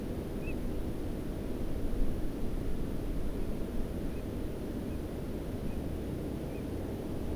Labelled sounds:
Eurasian Teal (Anas crecca)
- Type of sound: nocturnal flight call
- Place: Marki, powiat wołomiński, mazowieckie, Poland
- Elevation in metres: 80
- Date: 2020-04-02 01:00
- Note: can anybody help with ID, recorded at night